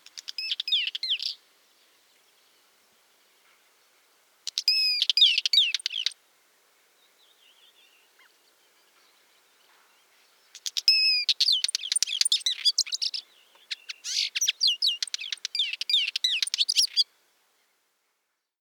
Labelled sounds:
Northern Wheatear (Oenanthe oenanthe)
- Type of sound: song